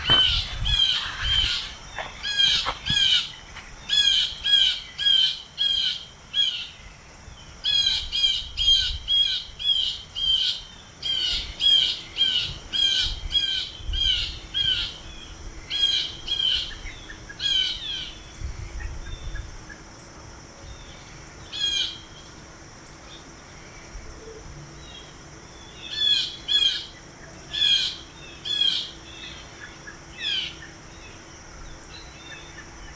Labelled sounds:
Blue Jay (Cyanocitta cristata)
- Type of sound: alarm call
- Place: Cincinnati, Hamilton County, Ohio, United States
- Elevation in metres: 180
- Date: 2021-09-28 10:15
- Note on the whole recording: Noisy flock in top of scarlet oak